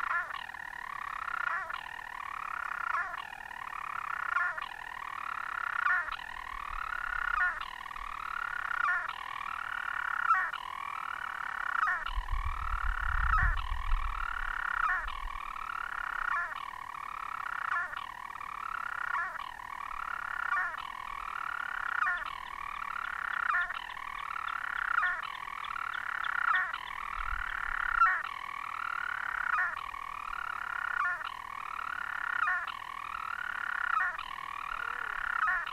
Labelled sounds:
European Storm Petrel (Hydrobates pelagicus)
- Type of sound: song